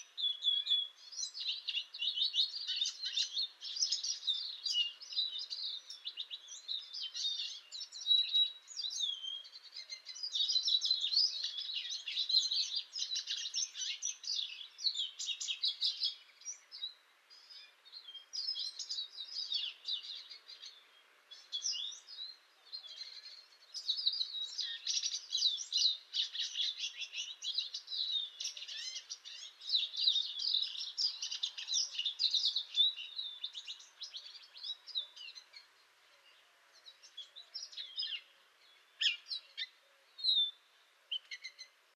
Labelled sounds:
Lesser Goldfinch (Spinus psaltria)
- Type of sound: song